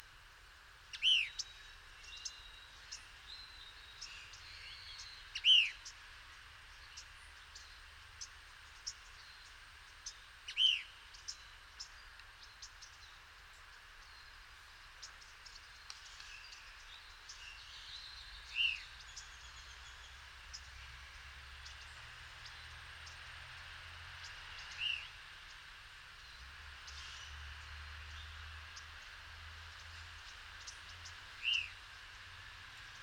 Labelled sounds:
Cassin's Kingbird (Tyrannus vociferans)
- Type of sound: call
- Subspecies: vociferans
- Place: Iztapalapa (near Ciudad de México), Ciudad de México, Mexico
- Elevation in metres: 2200
- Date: 2021-01-27 08:00